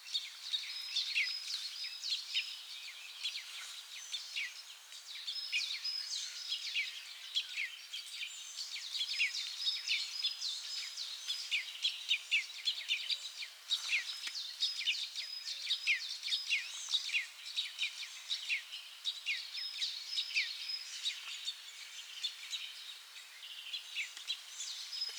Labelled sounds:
Red Crossbill (Loxia curvirostra)